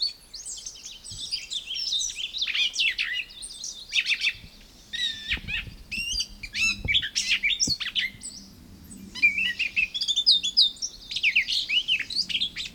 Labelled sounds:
Grey Catbird (Dumetella carolinensis)